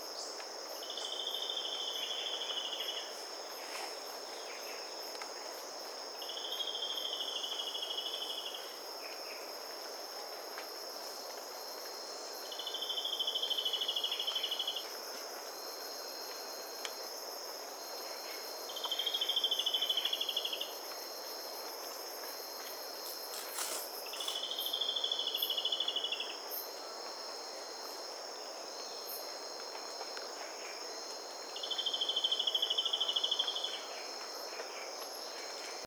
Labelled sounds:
Trilling Gnatwren (Ramphocaenus melanurus)
- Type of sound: song